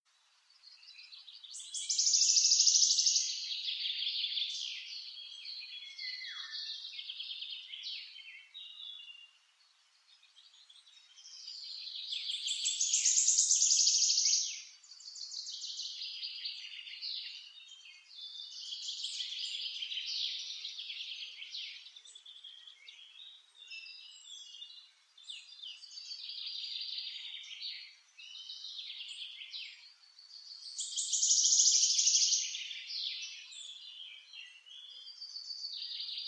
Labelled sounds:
Wood Warbler (Phylloscopus sibilatrix)
- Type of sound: song
- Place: Klokočevik, Općina Garčin, Brodsko-posavska županija, Croatia
- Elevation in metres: 200
- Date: 2021-04-30 09:00